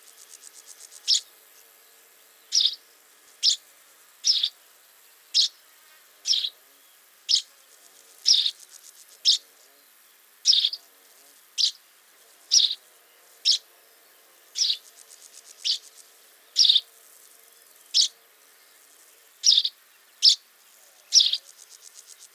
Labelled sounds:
Eurasian Tree Sparrow (Passer montanus)
- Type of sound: call